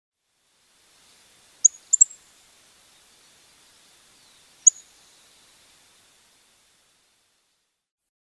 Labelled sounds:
Cattle Tyrant (Machetornis rixosa)
- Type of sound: call
- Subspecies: rixosa
- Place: Estancia El Potrero (casco), Gualeguaychu_Entre Rios, Argentina
- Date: 2005-11-26